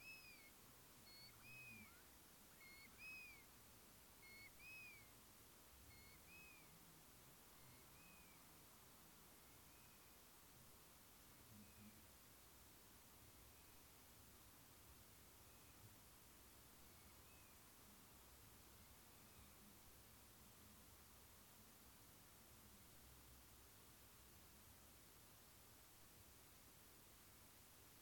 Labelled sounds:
European Golden Plover (Pluvialis apricaria)
- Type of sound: nocturnal flight call